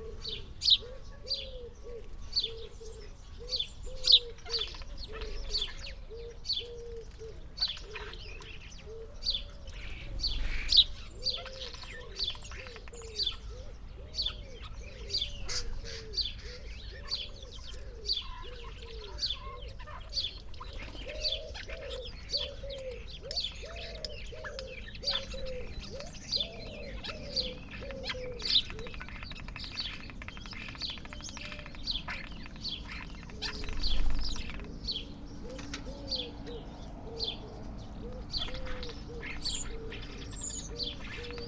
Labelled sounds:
Common Starling (Sturnus vulgaris)